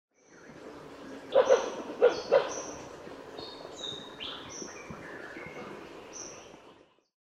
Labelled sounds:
Ross's Turaco (Tauraco rossae)
- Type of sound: call
- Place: Mutinondo Wilderness area, Northern Province, Zambia
- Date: 2016-09-14 06:00